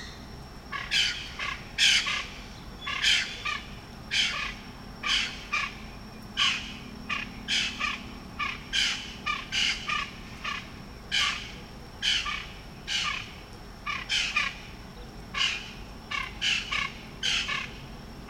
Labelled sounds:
Plain Chachalaca (Ortalis vetula)
- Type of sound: call